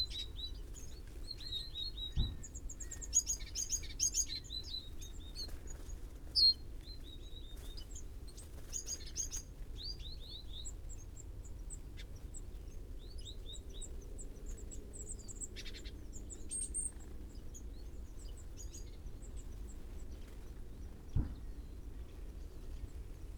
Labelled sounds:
Great Tit (Parus major)
- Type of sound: call